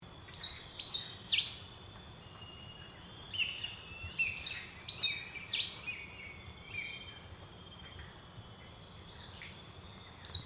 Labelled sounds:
Santa Marta Brushfinch (Atlapetes melanocephalus)
- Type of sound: dawn song, song
- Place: RNA El Dorado, Sierra de Santa Marta, Magdalena, Colombia
- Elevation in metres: 2000
- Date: 2023-08-15 05:30